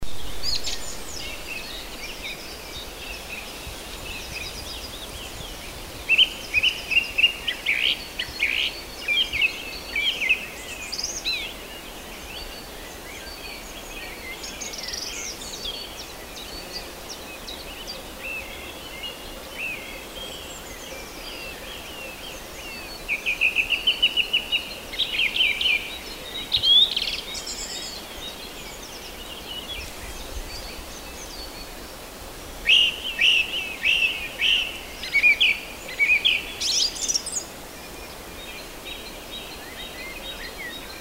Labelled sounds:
Song Thrush (Turdus philomelos)
- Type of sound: song
- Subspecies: philomelos
- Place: Domaine du Rey, Lignairolles, France
- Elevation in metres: 300
- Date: 2011-05-09
- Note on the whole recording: Singing from an exposed snag next to a regrowth clear cut